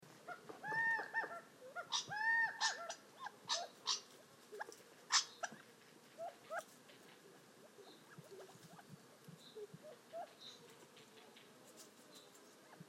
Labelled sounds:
Gambel's Quail (Callipepla gambelii)
- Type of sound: call
- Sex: male, uncertain
- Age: adult, uncertain
- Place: Leslie Canyon National Wildlife Refuge, Cochise County, Arizona, United States
- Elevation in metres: 1400
- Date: 2020-10-06 08:46
- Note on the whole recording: covey spread out on a rocky cliff face, in the shade, quietly preening and intermittently calling and giving soft 'songs'; includes many soft 'conversational' calls including deep woop-woop like calls, e.g. after 4:59m 6:20, and 6:40; interval shortened at 7:19; subspecies on the nominate side of fulvipectus?